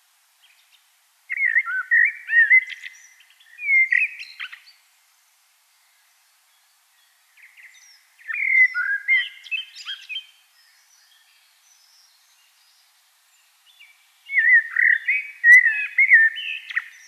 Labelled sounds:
Common Blackbird (Turdus merula)
- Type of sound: song